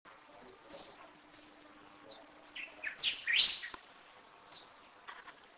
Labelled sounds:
Golden-billed Saltator (Saltator aurantiirostris)
- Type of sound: song
- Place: Sorata, La Paz, Bolivia
- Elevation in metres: 2700
- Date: 2010-07-13 07:00